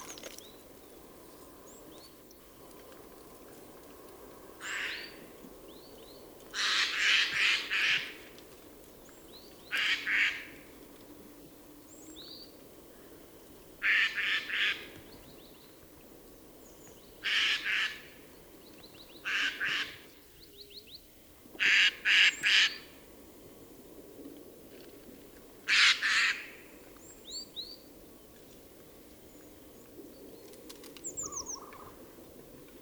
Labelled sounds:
Eurasian Jay (Garrulus glandarius)